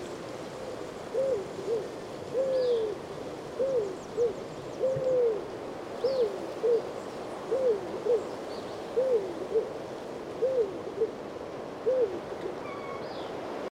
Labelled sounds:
Scaly-naped Pigeon (Patagioenas squamosa)
- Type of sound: song